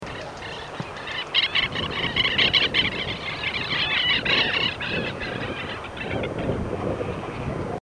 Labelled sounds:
Southern Lapwing (Vanellus chilensis)
- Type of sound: flight call
- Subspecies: fretensis
- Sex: female, male
- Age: adult
- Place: Laguna Nimez, Calafate, Santa Cruz, Argentina., Argentina
- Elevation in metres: 180
- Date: 2020-01-12 11:00